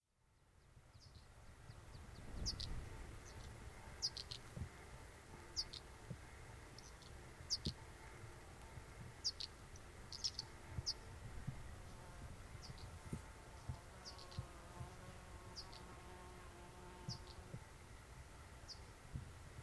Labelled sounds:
Güldenstädt's Redstart (Phoenicurus erythrogastrus)
- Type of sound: call
- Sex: female, male
- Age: juvenile
- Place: Almaty, Karasay District, Almaty Province, Kazakhstan
- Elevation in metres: 3300
- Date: 2017-07-04 10:00
- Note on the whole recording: Juvenile male calling at first, then juvenile female closer and much louder from 25:00 onwards. Latter perched very closely on pile of boulders and waiting to be fed by adults foraging further down the slope